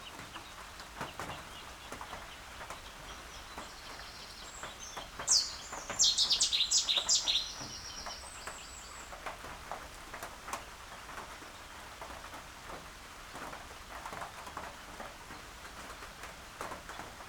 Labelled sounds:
Cetti's Warbler (Cettia cetti)
- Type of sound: song
- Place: Mendip District (near Westhay), Somerset, England, United Kingdom
- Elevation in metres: 0
- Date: 2017-05-15 04:55